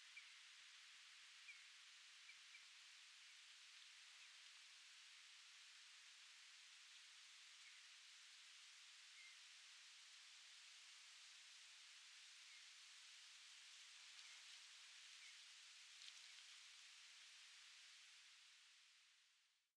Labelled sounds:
Eurasian Dotterel (Charadrius morinellus)
- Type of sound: flight call